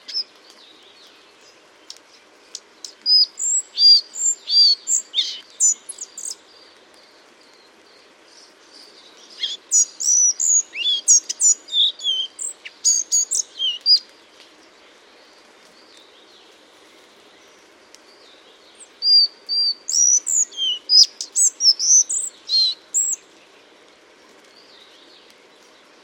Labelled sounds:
Collared Flycatcher (Ficedula albicollis)
- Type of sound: song